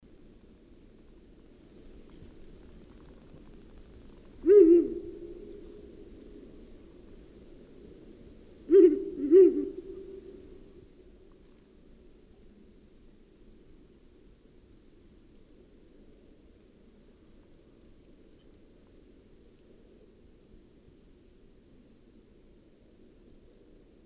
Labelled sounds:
Ural Owl (Strix uralensis)
- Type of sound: song
- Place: Uppsala, Uppsala län, Sweden
- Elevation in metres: 70
- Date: 2018-03-19 19:30
- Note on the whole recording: 00:04,00:08,00:29,00:57,01:19